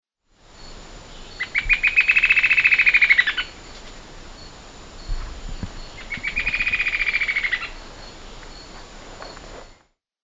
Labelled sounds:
Bahia Antwren (Herpsilochmus pileatus)
- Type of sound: song
- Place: Maragogipe (São Roque do Paraguaçu), Bahia., Brazil
- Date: 2009-07-24 7:37